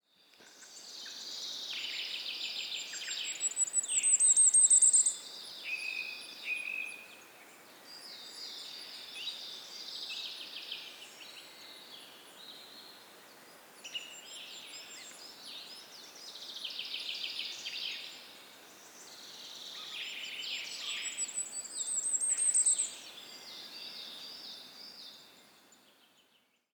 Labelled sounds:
Common Firecrest (Regulus ignicapilla)
- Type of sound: song
- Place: Gmina Łękawica (near Kocierz Rychwałdzki), Powiat żywiecki, śląskie, Poland
- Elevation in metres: 550
- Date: 2021-05-01 13:32